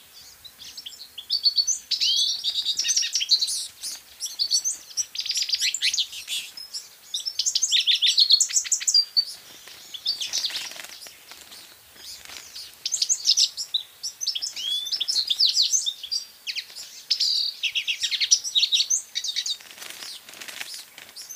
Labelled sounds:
Lawrence's Goldfinch (Spinus lawrencei)
- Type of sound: song